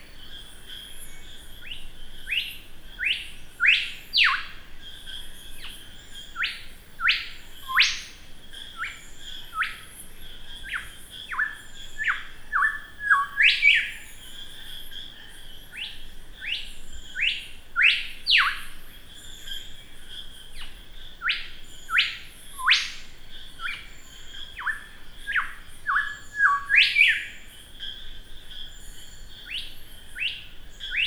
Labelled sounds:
Oriole Whistler (Pachycephala orioloides)
- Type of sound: song